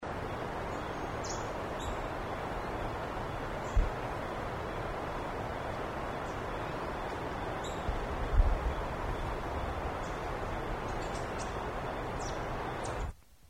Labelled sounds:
Marble-faced Bristle Tyrant (Pogonotriccus ophthalmicus)
- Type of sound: call
- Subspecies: ophthalmicus
- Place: Sendero Urapanera (SFF Otun/Quimbaya), corregimiento La Florida, Pereira, Risaralda, Colombia
- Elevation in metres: 1700
- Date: 1999-03-20 14:26